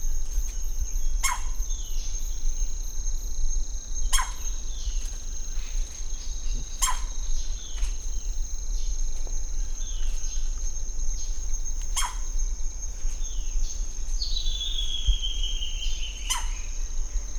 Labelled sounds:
Stresemann's Bristlefront (Merulaxis stresemanni)
- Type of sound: call